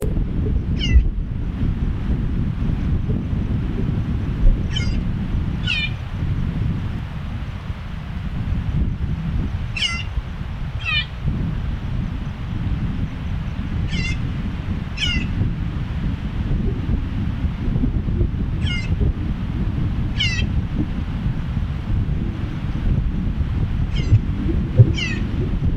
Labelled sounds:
Lord Derby's Parakeet (Psittacula derbiana)
- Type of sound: call
- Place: India-, India
- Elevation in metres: 1500
- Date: 2016-07-17 15:30